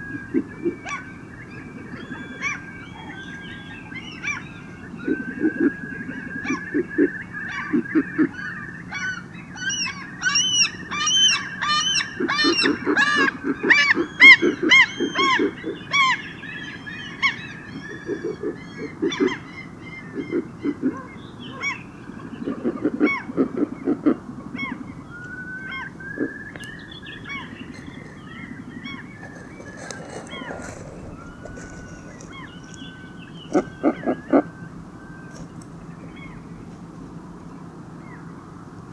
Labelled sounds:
Short-eared Owl (Asio flammeus)
- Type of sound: call, possible copulation
- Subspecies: flammeus
- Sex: female, male
- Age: adult
- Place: TISNES, TROMSØ, Norway
- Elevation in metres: 20
- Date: 2019-05-15 04:30
- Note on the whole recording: Zoom H5, Telinga X-pro placed on ground without parabola. Overnight recording 24h